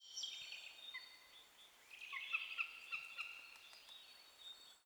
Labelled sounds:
Northern Goshawk (Accipiter gentilis)
- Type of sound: call
- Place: Gießen (near Hungen), Gießen, Hessen, Germany
- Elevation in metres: 220
- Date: 2021-02-28 14:00